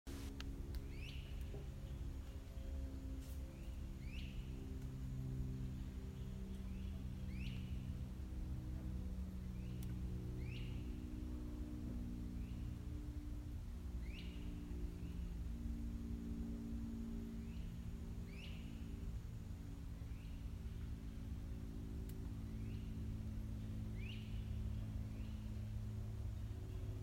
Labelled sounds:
Great Crested Flycatcher (Myiarchus crinitus)
- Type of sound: call
- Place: Corkscrew Swamp Sanctuary, Collier County, Florida, United States
- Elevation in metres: 10
- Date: 2018-12-29 08:30
- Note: Two birds calling back and forth. Recorded with iPhone Voice Memos and converted to mp3. No modification to recording